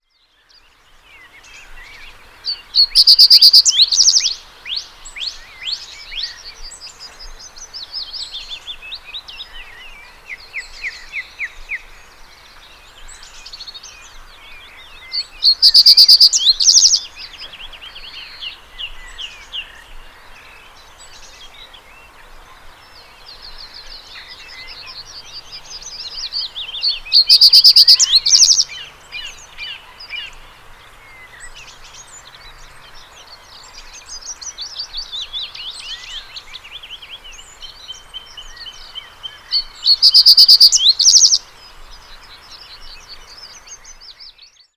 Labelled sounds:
Common Reed Bunting (Emberiza schoeniclus)
- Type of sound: song
- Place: Welwyn Hatfield (near Hatfield), Hertfordshire, England, United Kingdom
- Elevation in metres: 80
- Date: 2023-06-11 06:07